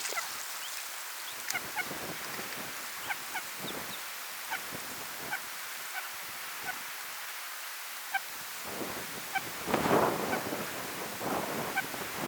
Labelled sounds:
White-tailed Ptarmigan (Lagopus leucura)
- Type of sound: call
- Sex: female
- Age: juvenile
- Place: Piegan Pass GNP, Glacier County, Montana, United States
- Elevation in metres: 2300
- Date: 2017-07-09 14:52
- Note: Recording amplified. High pass filter 12db. Female with 6 chicks ~3-5 days old